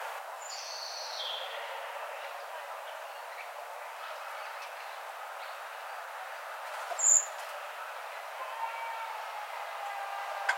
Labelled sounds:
Common Blackbird (Turdus merula)
- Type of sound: call
- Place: Augsburg, Vogelmauer 13, Germany
- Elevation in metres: 480
- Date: 2016-01-16 09:30
- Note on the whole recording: "alarm" -- in city-habitat; on my balcony...to neighbors-gardens -- sound was trapped